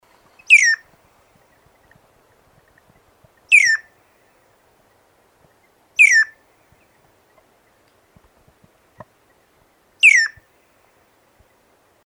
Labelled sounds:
Tawny Antpitta (Grallaria quitensis)
- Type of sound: call
- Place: Nevado del Ruiz NP (Las Brisas), Colombia
- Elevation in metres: 4100
- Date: 2014-03-12